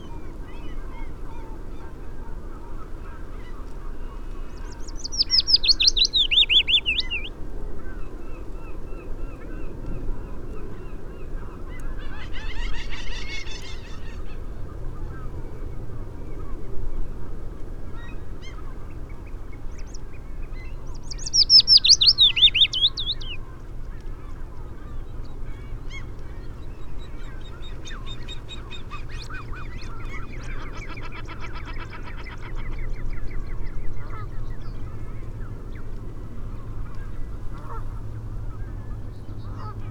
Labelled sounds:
Willow Warbler (Phylloscopus trochilus)
- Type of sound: song